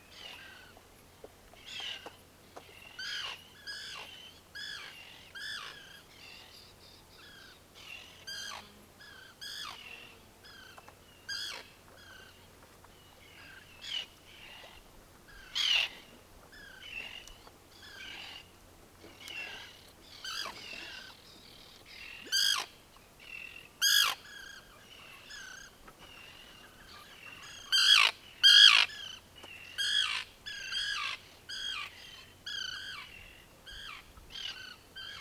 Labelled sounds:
Common Tern (Sterna hirundo)